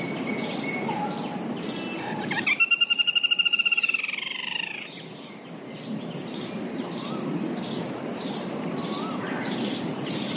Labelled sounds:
Black-rumped Flameback (Dinopium benghalense)
- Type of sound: song
- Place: Payyavoor, Kannur, Kerala, India
- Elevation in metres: 80
- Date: 2024-03-03 16:30